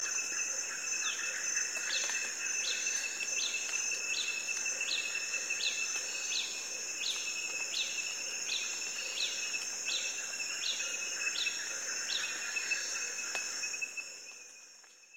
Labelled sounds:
Least Honeyguide (Indicator exilis)
- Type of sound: song
- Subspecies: exilis
- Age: adult
- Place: Parc National de la forêt de Taï (Camp Mangabey area), Ivory Coast
- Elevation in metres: 200
- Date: 2023-10-31 09:30